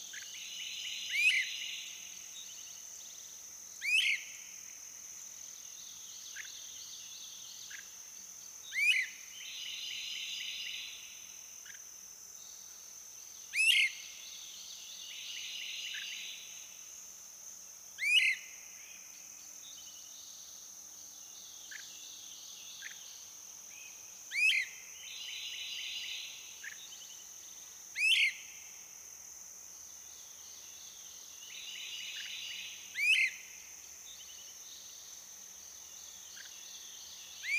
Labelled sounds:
Great Crested Flycatcher (Myiarchus crinitus)
- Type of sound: dawn song